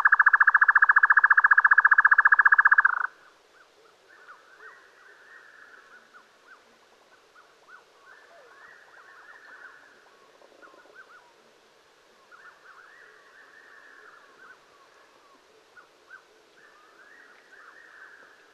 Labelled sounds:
Square-tailed Nightjar (Caprimulgus fossii)
- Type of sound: song